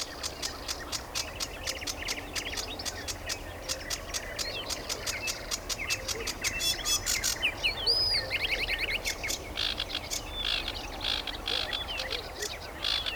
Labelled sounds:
Sedge Warbler (Acrocephalus schoenobaenus)
- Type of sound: song